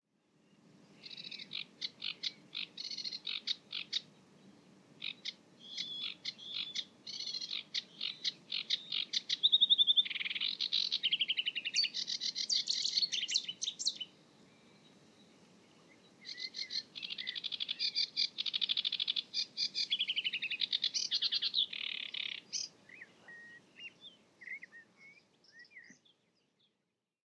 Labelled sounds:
Sedge Warbler (Acrocephalus schoenobaenus)
- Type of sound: song
- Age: adult
- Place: Saint-Vigor-d'Ymonville, Seine-Maritime, Normandy, MSH025, France
- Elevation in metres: 0
- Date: 2023-06-09 22:41